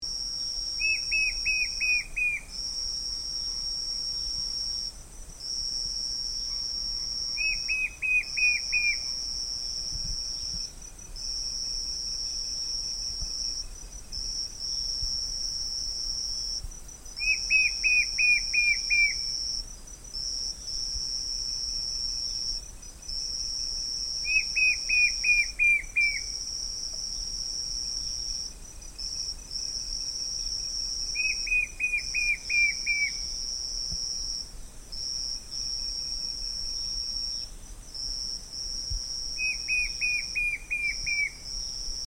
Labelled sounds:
White-shouldered Fire-eye (Pyriglena leucoptera)
- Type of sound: song
- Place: RPPN Chácara Edith, Brusque, Santa Catarina, Brazil
- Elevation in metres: 30
- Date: 2011-12-10 19:20